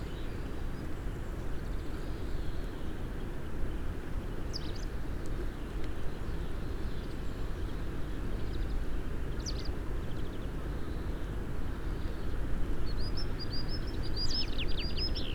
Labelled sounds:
Common Sandpiper (Actitis hypoleucos)
- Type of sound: song